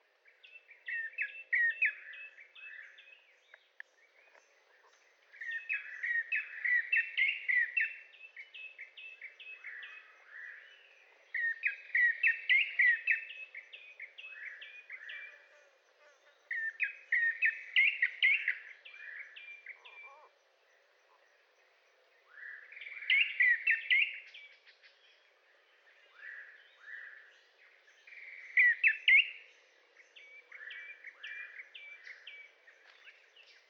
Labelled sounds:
Rufous-tailed Tailorbird (Orthotomus sericeus)
- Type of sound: song
- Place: Zigzag Road, Palawan, MIMAROPA, Philippines
- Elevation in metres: 30
- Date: 2016-05-10 07:30